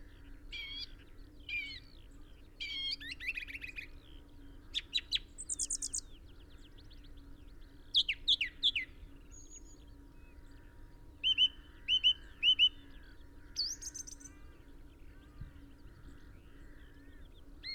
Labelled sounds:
Song Thrush (Turdus philomelos)
- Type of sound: song